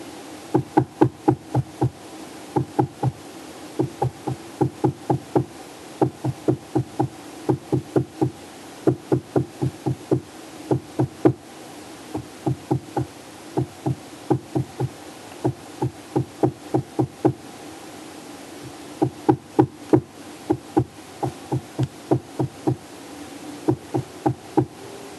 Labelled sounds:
Black Woodpecker (Dryocopus martius)
- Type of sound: drumming